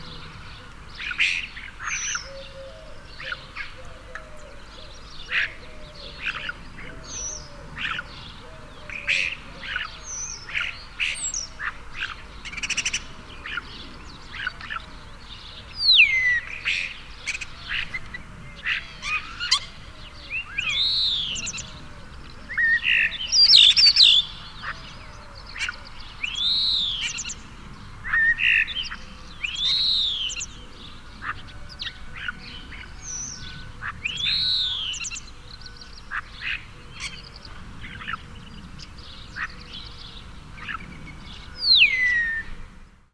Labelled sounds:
Common Starling (Sturnus vulgaris)
- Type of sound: song